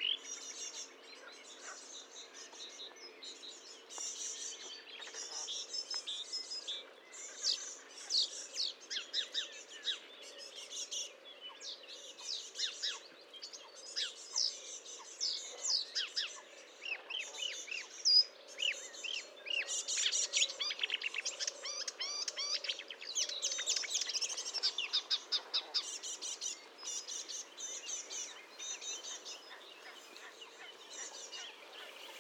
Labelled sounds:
Marsh Warbler (Acrocephalus palustris)
- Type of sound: song